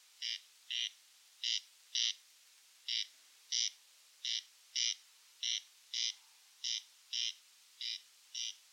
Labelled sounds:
Corn Crake (Crex crex)
- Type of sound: song
- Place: Finsterwolde, Oldambt, Groningen, Netherlands
- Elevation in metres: 0
- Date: 2017-07-15 00:00